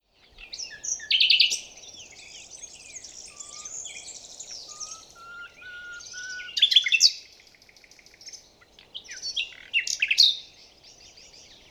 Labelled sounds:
Common Nightingale (Luscinia megarhynchos)
- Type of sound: song
- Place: Roquefort-des-Corbières, Aude, Occitanie, France
- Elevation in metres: 70
- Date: 2020-05-22 15:20